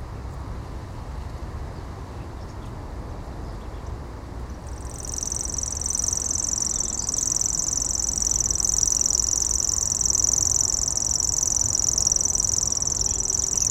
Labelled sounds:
Common Grasshopper Warbler (Locustella naevia)
- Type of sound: song